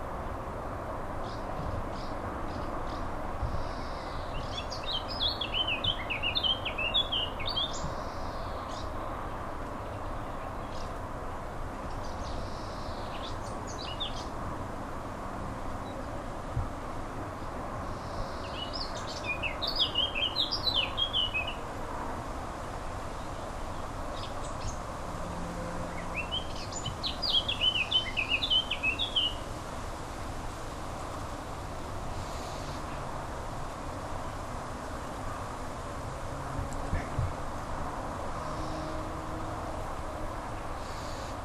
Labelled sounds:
Eurasian Blackcap (Sylvia atricapilla)
- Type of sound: song